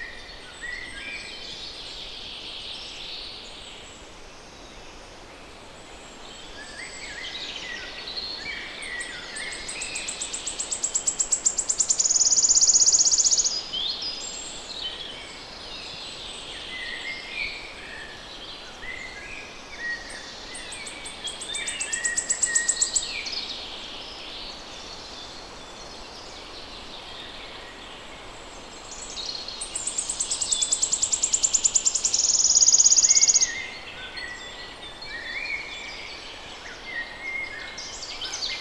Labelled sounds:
Wood Warbler (Phylloscopus sibilatrix)
- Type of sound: song